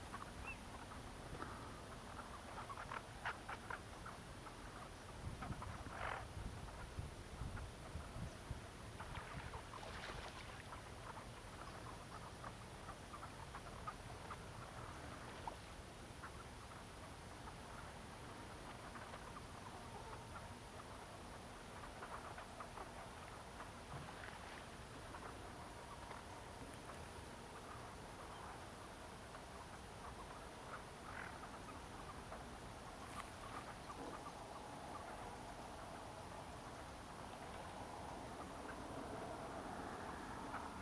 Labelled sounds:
Tufted Duck (Aythya fuligula)
- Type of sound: call
- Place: Wieringermeer (near Wieringerwerf), Hollands Kroon, Noord-Holland, Netherlands
- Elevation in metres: 0
- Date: 2016-01-15 17:05
- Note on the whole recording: On a pool along the road hundreds of Tufted Ducks, in cluding some Scaup and Teal were present. In the dusk they were quietly cleaning their feathers